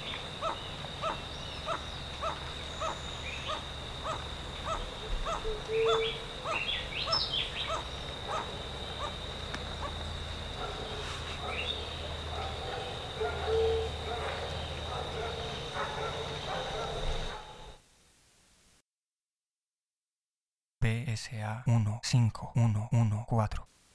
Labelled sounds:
Crimson-rumped Toucanet (Aulacorhynchus haematopygus)
- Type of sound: song